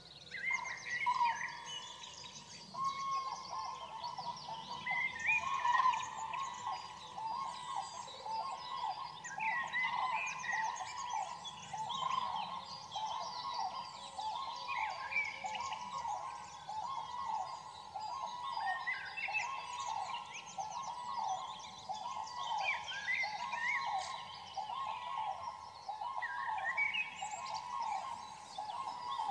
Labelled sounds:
Common Crane (Grus grus)
- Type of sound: duet, flight call
- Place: Gmina Jeziorzany (near Blizocin), Lubartów County, Lublin Voivodeship, Poland
- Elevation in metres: 130
- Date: 2022-04-24 05:30